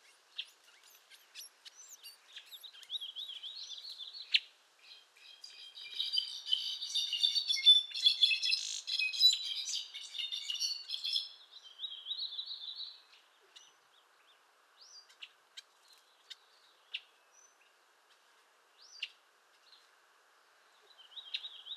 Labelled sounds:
Brown-backed Solitaire (Myadestes occidentalis)
- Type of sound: song